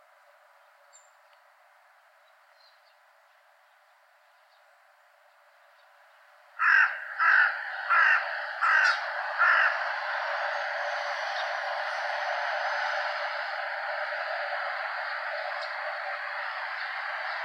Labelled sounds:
Carrion Crow (Corvus corone)
- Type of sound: call